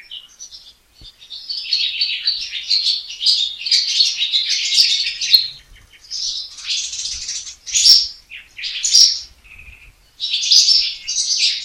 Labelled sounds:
Barn Swallow (Hirundo rustica)